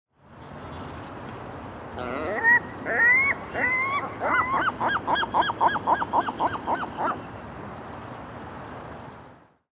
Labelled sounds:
Western Gull (Larus occidentalis)
- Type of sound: call
- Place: J Street Marina, Chula Vista, San Diego Co, California, United States
- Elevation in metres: 0
- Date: 2017-02-07 07:14
- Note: two adults, the first called as it landed next to the bird that responded